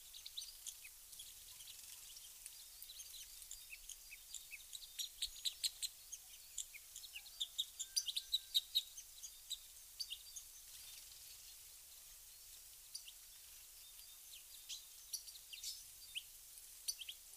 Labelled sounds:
Red Crossbill (Loxia curvirostra)